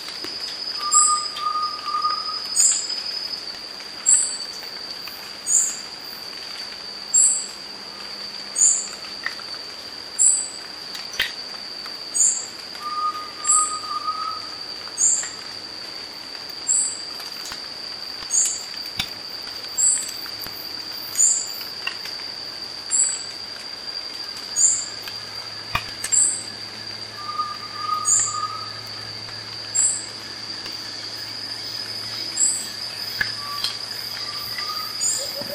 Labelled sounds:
Flame-crested Tanager (Loriotus cristatus)
- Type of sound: call